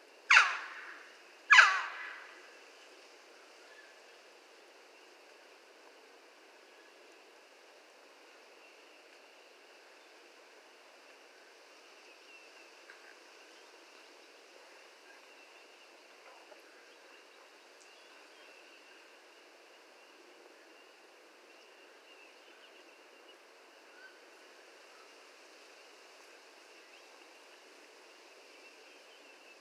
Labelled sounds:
Limpkin (Aramus guarauna)
- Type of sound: call